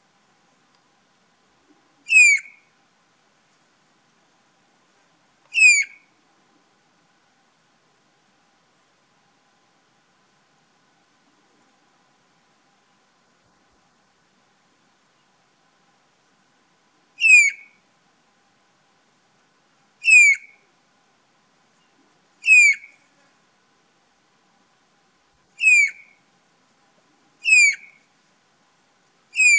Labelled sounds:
Magpie Shrike (Urolestes melanoleucus)
- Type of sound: call